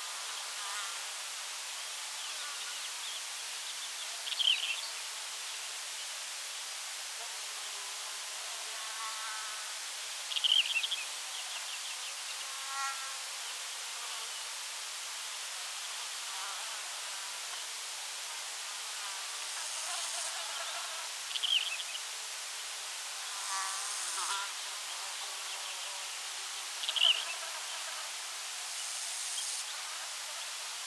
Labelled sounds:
Western Black-eared Wheatear (Oenanthe hispanica)